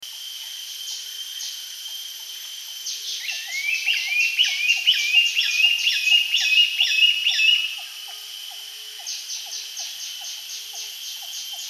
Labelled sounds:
Dusky Broadbill (Corydon sumatranus)
- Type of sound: song
- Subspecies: sumatranus
- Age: adult
- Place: Taman Negara: Merapoh entrance road, Pahang, Malaysia
- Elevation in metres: 180
- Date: 2016-08-21 16:16